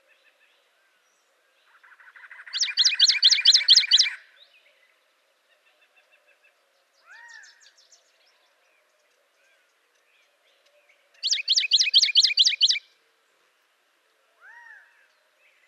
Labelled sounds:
Canyon Towhee (Melozone fusca)
- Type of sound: song